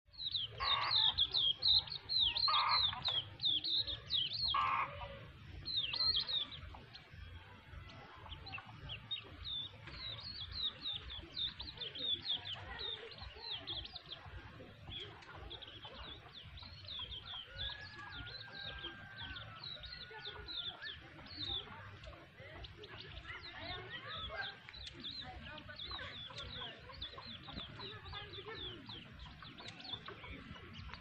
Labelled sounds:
Pale White-eye (Zosterops flavilateralis)
- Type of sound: song
- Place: Mandegee farm, oloitoktok, Kenya
- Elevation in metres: 1500
- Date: 2020-10-02 15:32